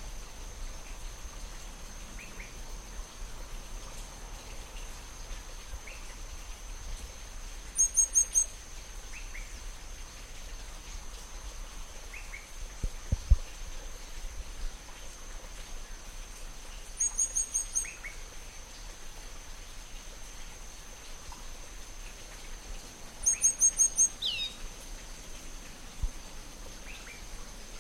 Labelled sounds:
Orange-bellied Euphonia (Euphonia xanthogaster)
- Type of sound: Song